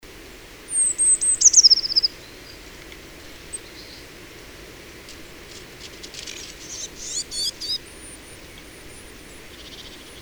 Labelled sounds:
Eurasian Blue Tit (Cyanistes caeruleus)
- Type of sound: fightin
- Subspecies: caeruleus
- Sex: male
- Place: Jabłonna (near Gmina Jabłonna), Legionowo County, Masovian Voivodeship, Poland
- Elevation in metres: 80
- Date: 2013-03-03 15:00
- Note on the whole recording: fighting on the ground with rolling over probably over the hole, on the end 3birds